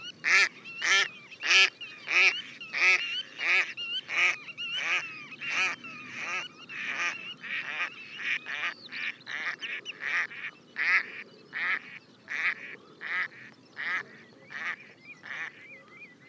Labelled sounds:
Mallard (Anas platyrhynchos)
- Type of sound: flight call
- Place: Arrondissement des Sables-d'Olonne (near La Barre-de-Monts), Vendée, Pays de la Loire, Lim80, France
- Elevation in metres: 0
- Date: 2021-04-19 21:17